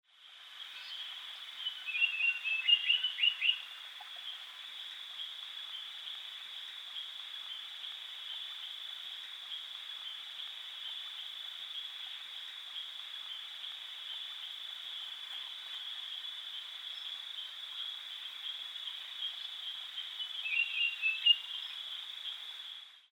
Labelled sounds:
African Paradise Flycatcher (Terpsiphone viridis)
- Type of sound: song
- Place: Buhoma, Bwindi Impenetrable Forest, Uganda
- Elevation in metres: 1500
- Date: 2015-03-01 05:35
- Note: Habitat: secondary evergreen forest, primary evergreen forest